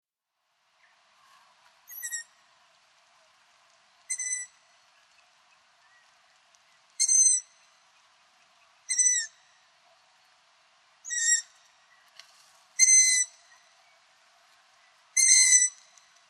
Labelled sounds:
Long-eared Owl (Asio otus)